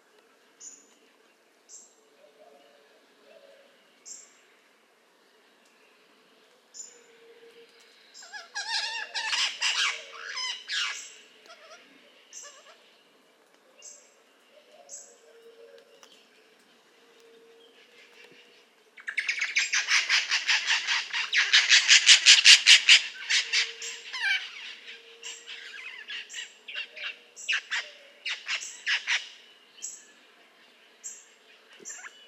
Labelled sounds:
White-fronted Amazon (Amazona albifrons)
- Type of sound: call